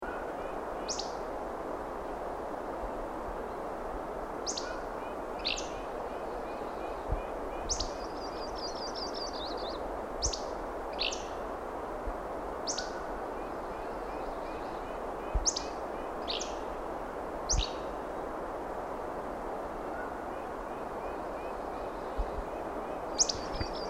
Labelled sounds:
Hammond's Flycatcher (Empidonax hammondii)
- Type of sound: song
- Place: CA-32 in Tehama County, California, United States
- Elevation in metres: 1229
- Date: 2012-05-13
- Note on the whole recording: Unseen singing bird - ID by voice only. Unsolicited vocalizations. ? 'dawn song'. Comments welcome